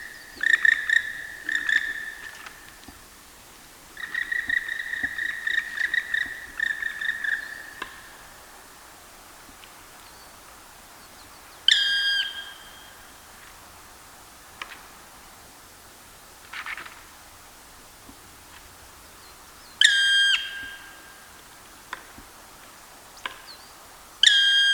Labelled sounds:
Black Woodpecker (Dryocopus martius)